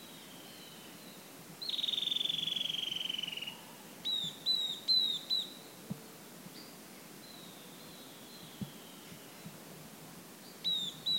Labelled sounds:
Southern Beardless Tyrannulet (Camptostoma obsoletum)
- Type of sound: song